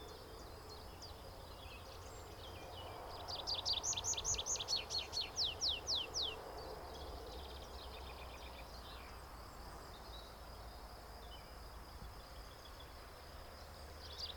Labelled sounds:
Tree Pipit (Anthus trivialis)
- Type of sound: song